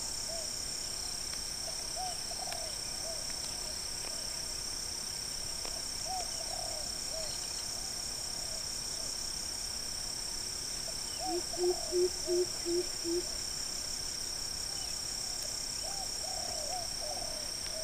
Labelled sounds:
Greater Coucal (Centropus sinensis)
- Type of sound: song